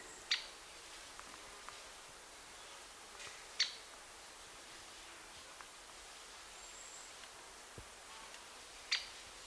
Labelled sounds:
Great Spotted Woodpecker (Dendrocopos major)
- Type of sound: call
- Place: Arrondissement de Corte (near Moltifao), Haute-Corse, Corse, France
- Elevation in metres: 320
- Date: 2021-07-16 11:20